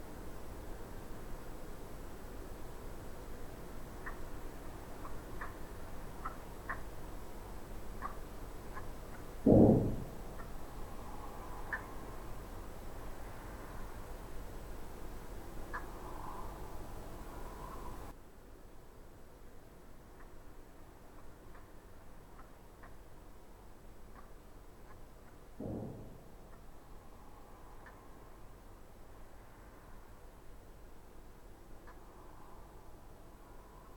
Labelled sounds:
Brant Goose (Branta bernicla)
- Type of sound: call, flight call, nocturnal flight call
- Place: Stiens, Leeuwarden, Friesland, Netherlands
- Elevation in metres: 0
- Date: 2021-11-04 21:04
- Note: Zoom H5 nocmig recording recording played twice, first halve is edited (noise reduction, amplification), the second halve is the original recording